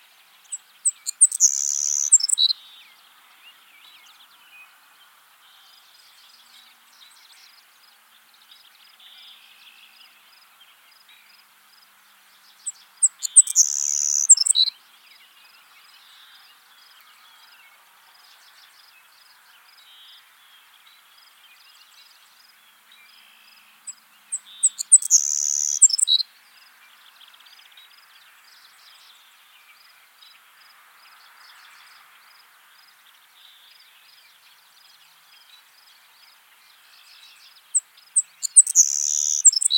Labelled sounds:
Savannah Sparrow (Passerculus sandwichensis)
- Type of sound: song